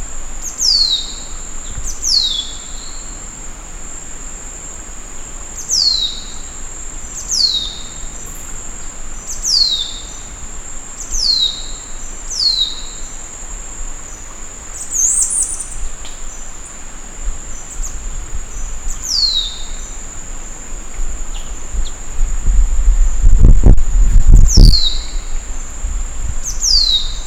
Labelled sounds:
White-throated Shrike-Tanager (Lanio leucothorax)
- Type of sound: song